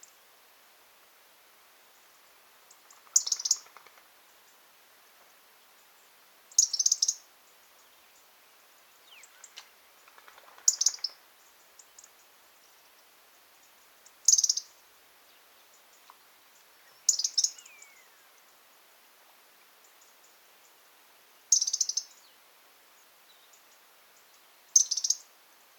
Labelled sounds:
European Robin (Erithacus rubecula)
- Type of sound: call